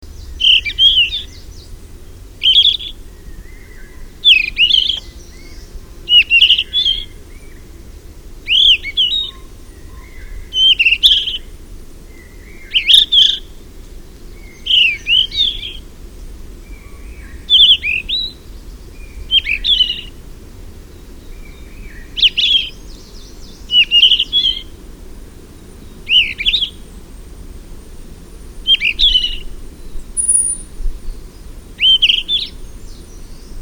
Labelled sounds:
Yellow-rumped Flycatcher (Ficedula zanthopygia)
- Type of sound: song
- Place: Xialongmen National Forest Reserve, Beijing, China